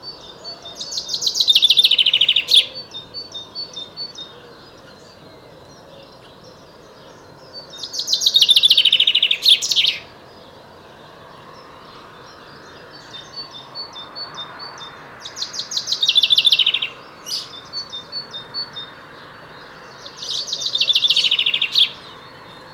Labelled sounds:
Common Chaffinch (Fringilla coelebs)
- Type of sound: song
- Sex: male
- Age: adult
- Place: Coudray, Mayenne, Pays de la Loire, France
- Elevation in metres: 70
- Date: 2022-04-17 07:30